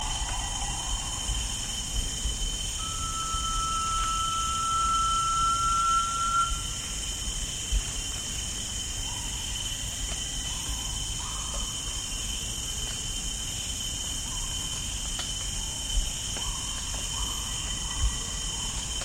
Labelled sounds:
Garnet Pitta (Erythropitta granatina)
- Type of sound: song
- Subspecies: granatina
- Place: Sungai Wain Protection Forest, East Kalimantan, Borneo, Indonesia
- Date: 2001-12-24
- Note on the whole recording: Previously published on AVoCet as AV5483. Certainty: 100%. ID determined by: not specifically indicated; recordist normally sees birds recorded and indicates if any question; rises slightly in pitch and amplitude. GPS: xeno-canto. Habitat: primary forest, very swampy area after flooding